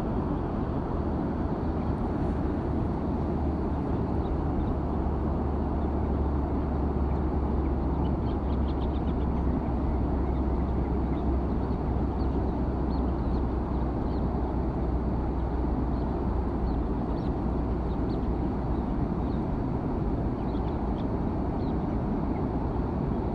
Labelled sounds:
Semipalmated Plover (Charadrius semipalmatus)
- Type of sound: call